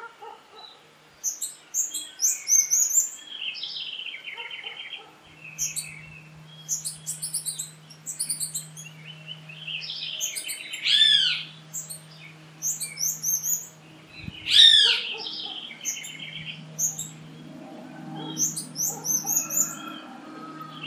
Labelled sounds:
Crowned Slaty Flycatcher (Griseotyrannus aurantioatrocristatus)
- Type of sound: song